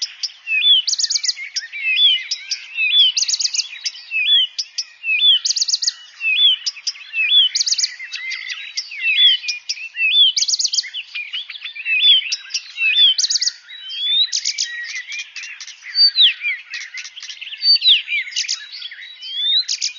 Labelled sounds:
Blyth's Reed Warbler (Acrocephalus dumetorum)